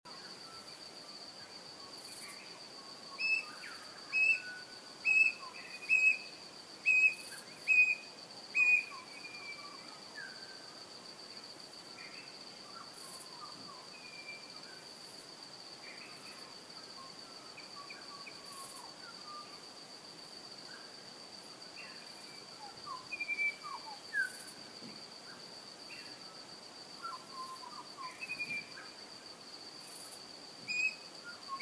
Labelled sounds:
Brush Cuckoo (Cacomantis variolosus)
- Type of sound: call
- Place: Broome Bird Observatory, Western Australia, Australia
- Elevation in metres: 20
- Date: 2017-10-04 04:55
- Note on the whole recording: Slightly slower and shorter calls than typical descending whistles of Brush Cuckoo. Recorded with iPhone 5s and amplified 10 dB